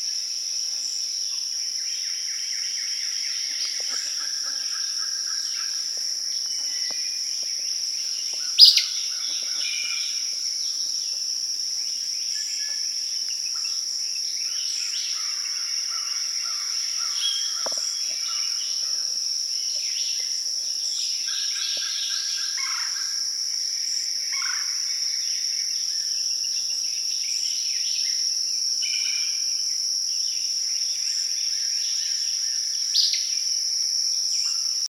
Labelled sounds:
Acadian Flycatcher (Empidonax virescens)